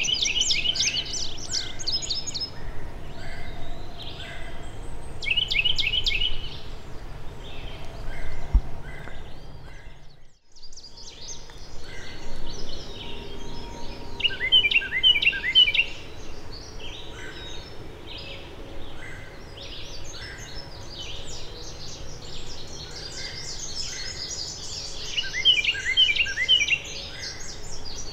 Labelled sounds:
Carolina Wren (Thryothorus ludovicianus)
- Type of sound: song